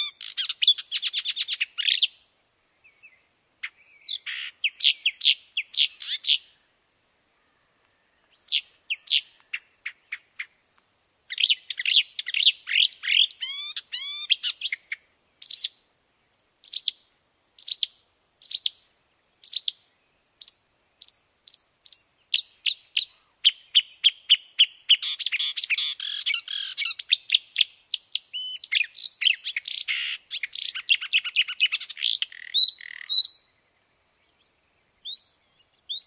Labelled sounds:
Marsh Warbler (Acrocephalus palustris)